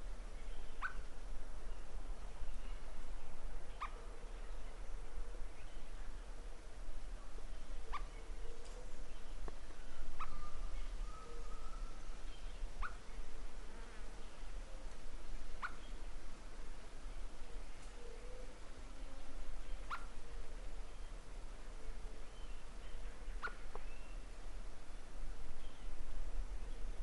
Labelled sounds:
Creamy-bellied Thrush (Turdus amaurochalinus)
- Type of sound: call